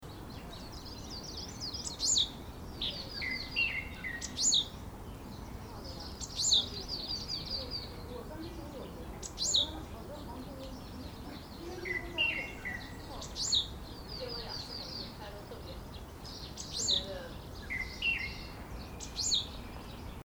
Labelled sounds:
Japanese Tit (Parus minor)
- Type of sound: call
- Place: Beijing, Yuanmingyuan Park, China
- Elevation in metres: 50
- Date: 2022-05-15 10:00